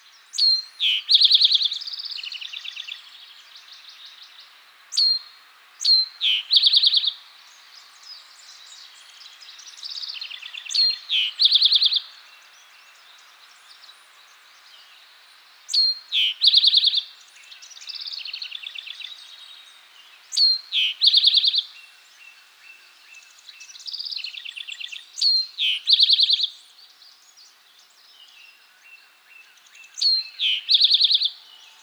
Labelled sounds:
Eastern Towhee (Pipilo erythrophthalmus)
- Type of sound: song
- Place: Delaware (near Middletown), New Castle County, Delaware, United States
- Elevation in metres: 0
- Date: 2017-04-29 11:51
- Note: An Eastern Towhee singing near the parking area